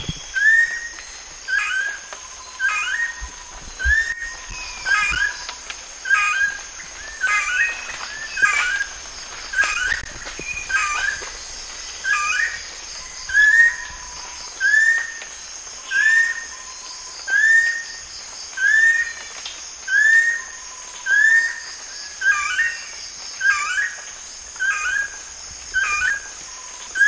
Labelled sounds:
Rufous-collared Kingfisher (Actenoides concretus)
- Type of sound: call
- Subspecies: borneanus
- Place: Rainforest Discovery Center, Forest Trail, Sepilok, Sandakan, Sabah, Malaysia
- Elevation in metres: 20
- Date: 2013-08-19 09:00